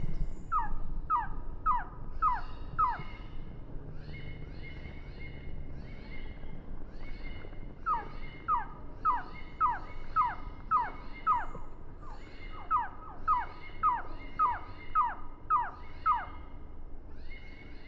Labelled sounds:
Mountain Trogon (Trogon mexicanus)
- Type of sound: song
- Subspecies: clarus
- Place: Concordia Municipality, Sinaloa, Mexico
- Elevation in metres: 2000
- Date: 2020-07-10 09:30